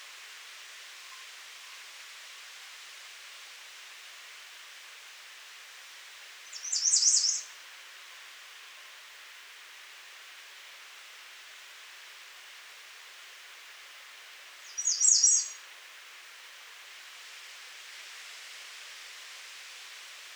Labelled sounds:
American Redstart (Setophaga ruticilla)
- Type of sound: song